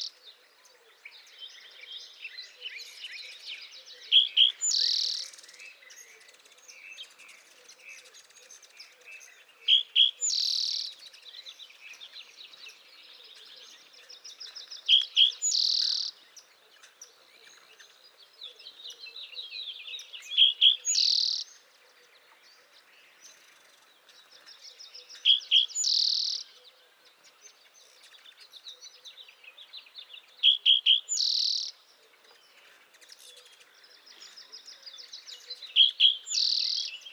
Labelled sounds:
Spotted Towhee (Pipilo maculatus)
- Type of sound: song